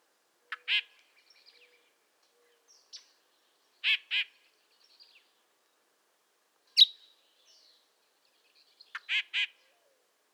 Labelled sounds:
Yellow-breasted Chat (Icteria virens)
- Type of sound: song